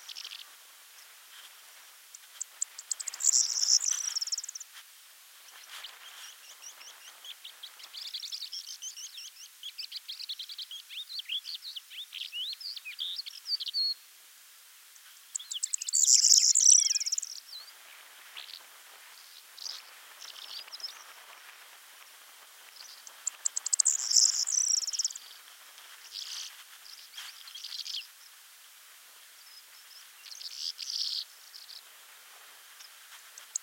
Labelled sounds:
Calandra Lark (Melanocorypha calandra)